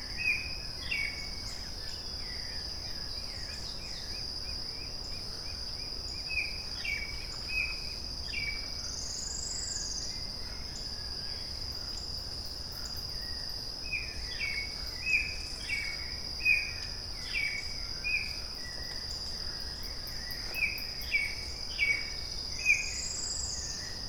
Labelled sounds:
Red-crowned Ant Tanager (Habia rubica)
- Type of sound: song